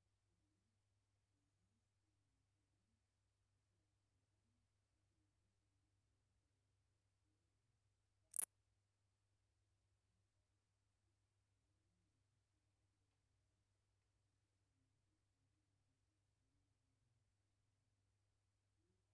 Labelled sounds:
Corsican Saddle Bush-cricket (Corsteropleurus chopardi)
- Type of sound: calling song